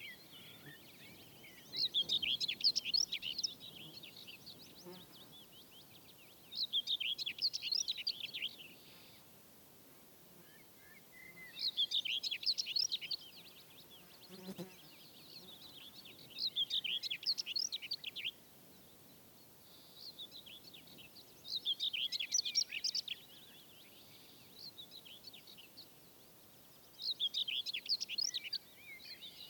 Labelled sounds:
Common Whitethroat (Curruca communis)
- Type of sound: song